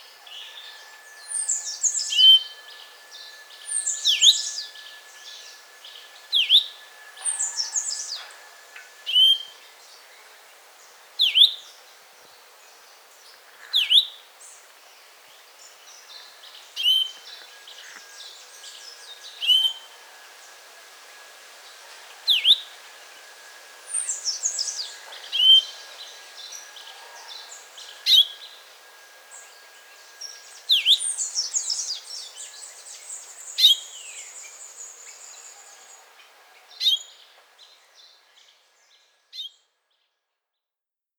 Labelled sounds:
Thick-billed Euphonia (Euphonia laniirostris)
- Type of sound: call